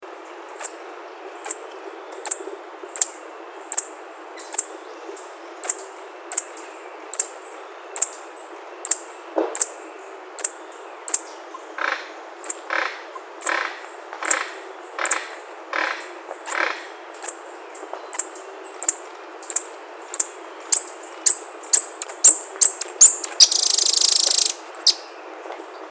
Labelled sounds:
Dusky Bush Tanager (Chlorospingus semifuscus)
- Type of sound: call, song
- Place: Bellavista-Mindo road, Pichincha, Ecuador
- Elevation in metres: 1900
- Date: 2014-07-04 07:00